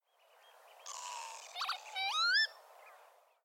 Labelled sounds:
Northern Lapwing (Vanellus vanellus)
- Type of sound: song
- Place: Burnham Norton, Norfolk, England, United Kingdom
- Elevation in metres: 0
- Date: 2019-05-05 17:45
- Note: High pass filter below 500Hz